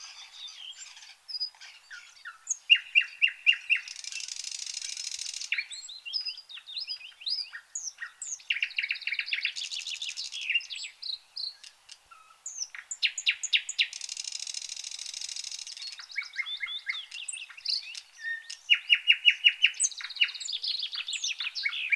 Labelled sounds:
Thrush Nightingale (Luscinia luscinia)
- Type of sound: song